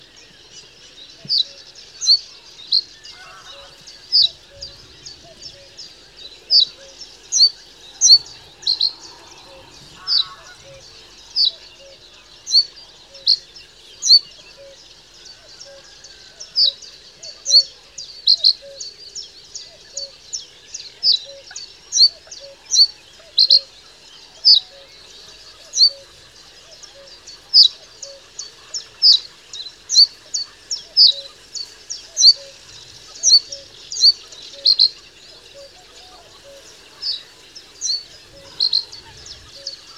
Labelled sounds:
Common Reed Bunting (Emberiza schoeniclus)
- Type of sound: song
- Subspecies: schoeniclus
- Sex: male
- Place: Lexmond, Vijfheerenlanden, Utrecht, Netherlands
- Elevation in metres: 0
- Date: 2021-06-06 08:30